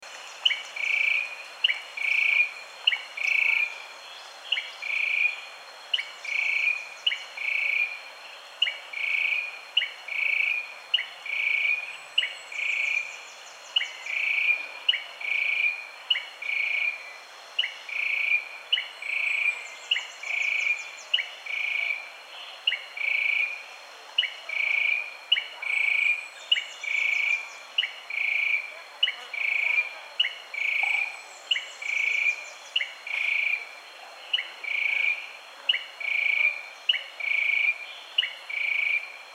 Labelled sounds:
Grey-backed Tailorbird (Orthotomus derbianus)
- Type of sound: song
- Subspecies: derbianus
- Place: Luzon; Laguna Province; Mt. Makiling Forest Reserve, Philippines
- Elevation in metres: 500
- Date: 2010-04-09